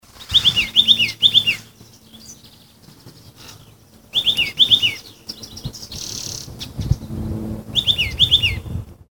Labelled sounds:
Oak Titmouse (Baeolophus inornatus)
- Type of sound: call
- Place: San Juan Capistrano, Orange County, California, United States
- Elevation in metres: 60
- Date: 2014-12-13 16:00
- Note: volume increased then normalized, appears to be a marsh wren in background. This bird was listed as "rare" for this location. I had inquired with the eBird reviewer for Orange County and questioned why its considered rare - he wrote: "this species is quite rare along the coast in Orange county. If you look at the eBird range map, you can see that there is only one previous record for San Juan Capistrano. You can also see that the large majority of sightings are inland, with relatively few records scattered along the coast (anywhere west of I-5), mostly in the wilderness parks between Newport and Laguna Niguel. So, Oak Titmouse is rare, and is properly flagged at this location."